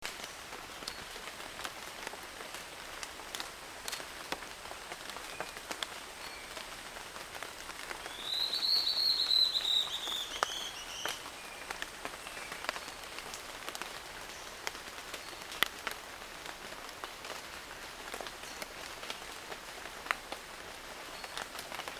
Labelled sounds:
Spotted Antbird (Hylophylax naevioides)
- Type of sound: song
- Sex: male
- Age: adult
- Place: Puerto Triunfo, Antioquia, Colombia
- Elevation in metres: 170
- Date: 2015-11-10 09:00